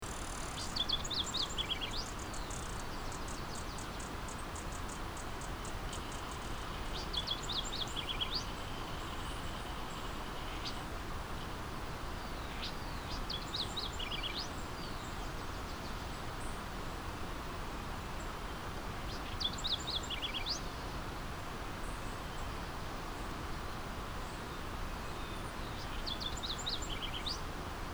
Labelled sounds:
House Wren (Troglodytes aedon)
- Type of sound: song
- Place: La Granja minecamp, Chotas, Cajamarca, Peru
- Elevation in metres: 2200
- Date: 2008-08-04 9:30
- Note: in pastures